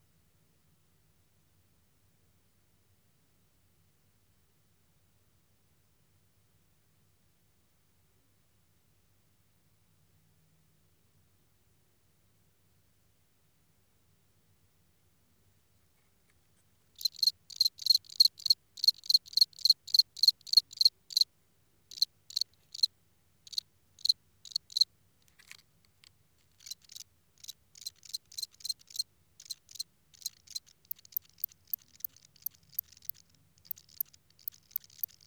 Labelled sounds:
Field Cricket (Gryllus campestris)
- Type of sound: courtship song